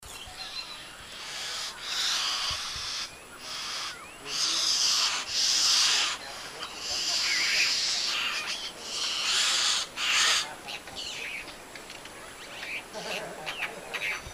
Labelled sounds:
Fawn-breasted Bowerbird (Chlamydera cerviniventris)
- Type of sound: song?
- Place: Pacific Adventist University campus, nr Port Moresby, Papua New Guinea
- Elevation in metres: 100
- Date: 2009-07-21 17:00
- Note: near the bower. Several birds present